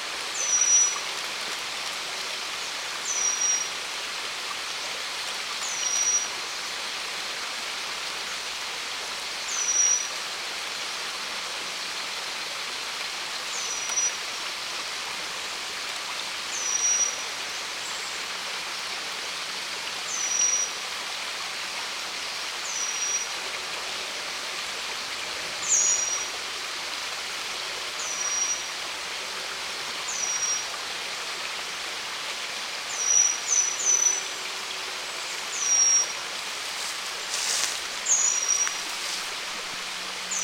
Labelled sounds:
White-crowned Forktail (Enicurus leschenaulti)
- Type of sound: call